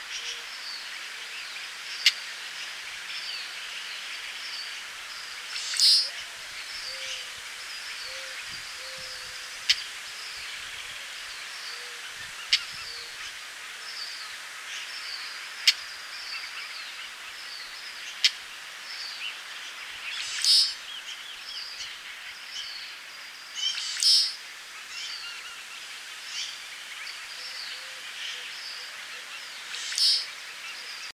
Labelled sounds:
Brewer's Blackbird (Euphagus cyanocephalus)
- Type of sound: call
- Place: San Luis Reservoir SRA--Basalt Campground, Merced County, California, United States
- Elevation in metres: 190
- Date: 2015-05-18 06:30